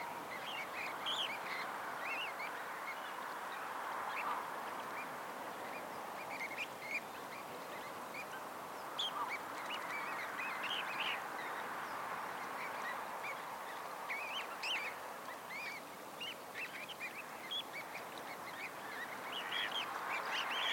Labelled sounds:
Dunlin (Calidris alpina)
- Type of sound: call